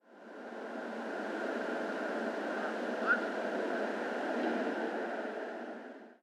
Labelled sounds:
Black-crowned Night Heron (Nycticorax nycticorax)
- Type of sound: flight call
- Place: Tychy Hetmańska (near Tychy), Tychy, śląskie, Poland
- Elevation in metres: 260
- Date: 2019-05-29 22:44
- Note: Nocturnal recording in the city, high pass filter 360 Hz, low pass filter 5000 Hz, ZOOM H1